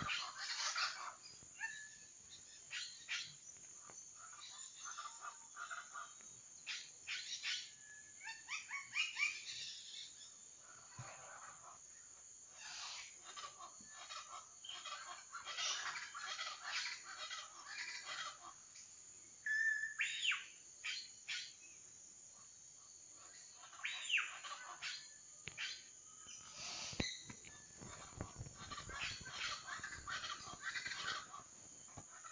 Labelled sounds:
Speckled Chachalaca (Ortalis guttata)
- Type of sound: song